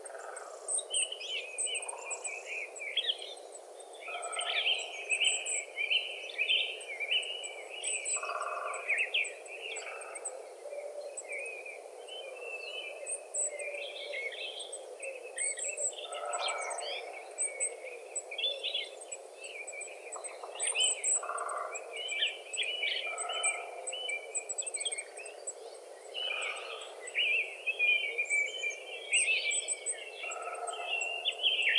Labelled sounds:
Goldcrest (Regulus regulus)
- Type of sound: call